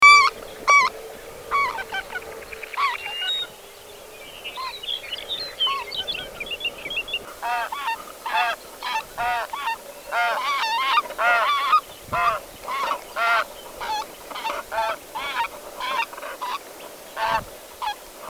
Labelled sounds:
Greater White-fronted Goose (Anser albifrons)
- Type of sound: flight call
- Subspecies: gambelli
- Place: Gaswell Road, Barrow, North Slope Borough, Alaska, United States
- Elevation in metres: 0
- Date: 2015-06-12 11:09
- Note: [Two cuts joined]